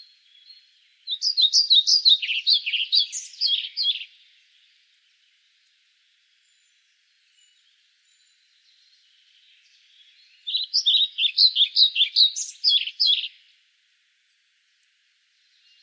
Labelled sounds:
European Pied Flycatcher (Ficedula hypoleuca)
- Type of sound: song